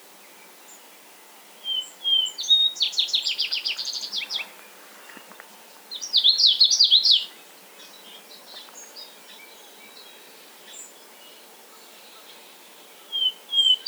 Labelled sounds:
Song Sparrow (Melospiza melodia)
- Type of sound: song